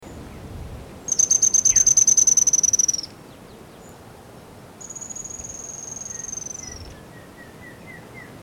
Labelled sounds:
Ochraceous Piculet (Picumnus limae)
- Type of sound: song
- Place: Araripe National Forest, Crato, Ceará State, Brazil
- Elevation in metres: 900
- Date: 2007-01-20 07:35
- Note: two birds countersinging